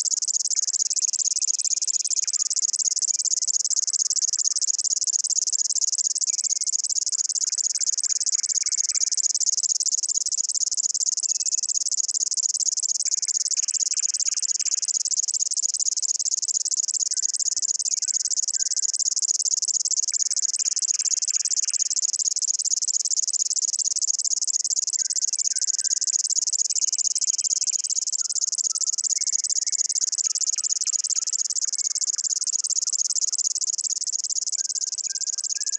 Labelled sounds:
River Warbler (Locustella fluviatilis)
- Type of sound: song